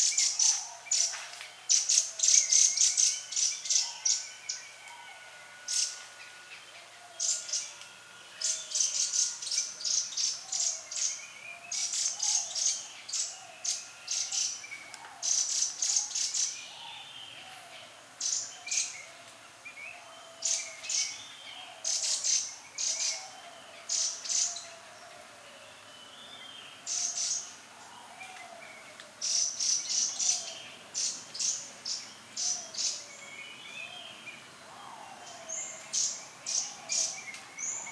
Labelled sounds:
Yellow-bellied Warbler (Abroscopus superciliaris)